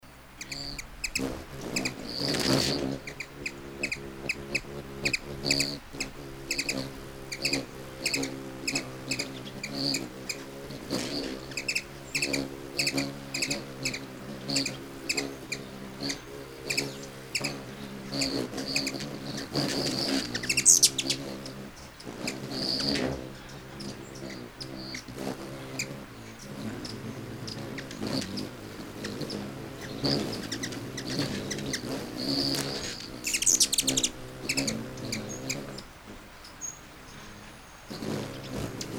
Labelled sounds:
Black-chinned Hummingbird (Archilochus alexandri)
- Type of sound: call
- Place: Portal, Arizona, United States
- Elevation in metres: 1400
- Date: 2013-04-19 07:22
- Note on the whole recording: interactions of two adult males, with several typical chase calls, but also much calling as the birds faced off/jousted at a feeder